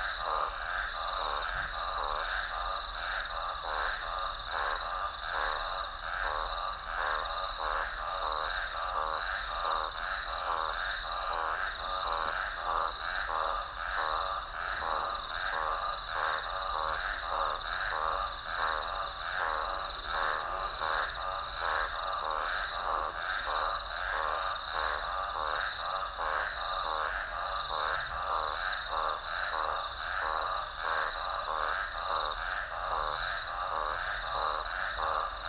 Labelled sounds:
Garman's Toad (Sclerophrys garmani)
- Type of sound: advertisement call